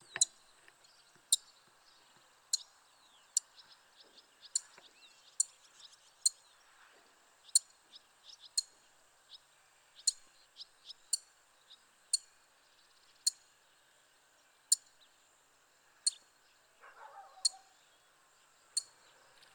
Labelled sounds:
Striped Sparrow (Oriturus superciliosus)
- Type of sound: alarm call
- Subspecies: superciliosus
- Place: Parque Estatal Sierra Morelos, Toluca de Lerdo, Toluca, Estado de México, Mexico
- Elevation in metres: 2700
- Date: 2022-07-12 11:26